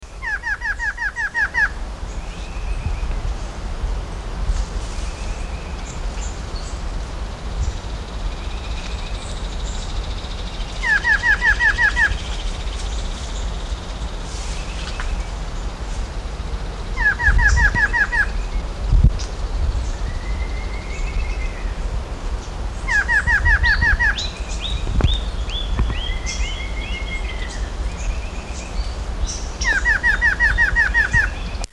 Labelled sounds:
Variable Antshrike (Thamnophilus caerulescens)
- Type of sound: song
- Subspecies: caerulescens
- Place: Hotel do Ype, Itatiaia National Park, Brazil
- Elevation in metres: 2300
- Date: 2001-10-19 08:00